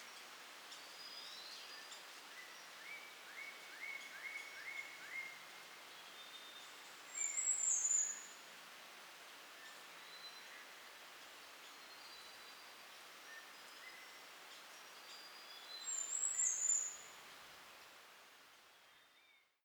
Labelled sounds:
Yellow-breasted Warbler (Phylloscopus montis)